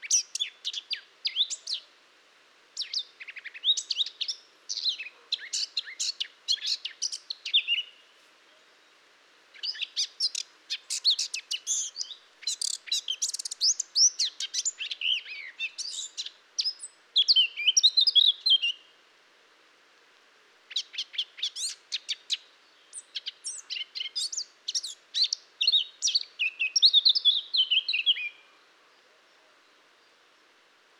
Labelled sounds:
Eurasian Blackcap (Sylvia atricapilla)
- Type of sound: song